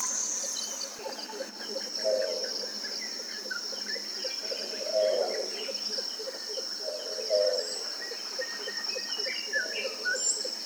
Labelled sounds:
Great Blue Turaco (Corythaeola cristata)